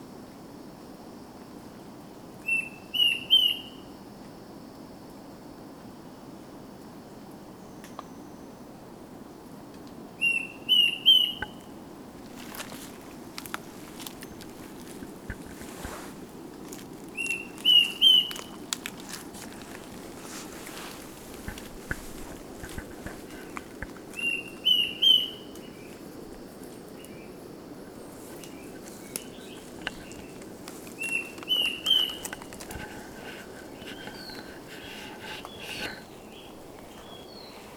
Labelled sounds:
Cundinamarca Antpitta (Grallaria kaestneri)
- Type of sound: song